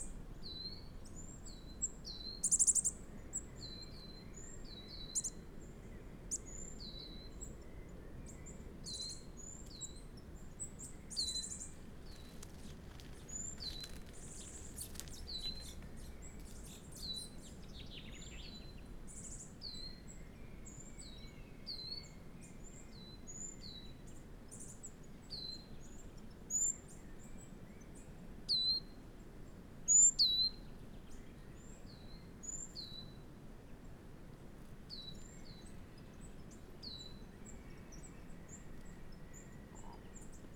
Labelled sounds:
Coal Tit (Periparus ater)
- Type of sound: call
- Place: Dervaig, Argyll and Bute, Scotland, United Kingdom
- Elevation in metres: 10
- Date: 2015-04-15 06:53
- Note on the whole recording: Coal tit calls ... not filtered ... parabolic